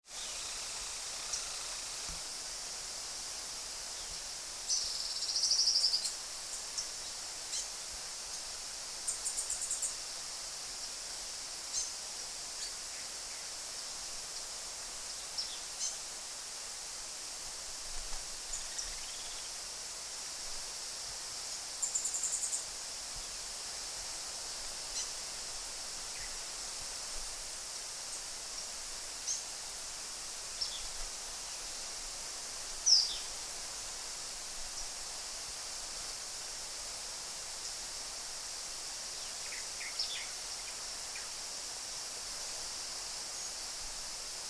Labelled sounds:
Southern Bristle Tyrant (Pogonotriccus eximius)
- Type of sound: song
- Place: Lajeado Grande, Alpestre, Rio Grande do Sul, Brazil
- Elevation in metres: 300
- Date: 2010-02-02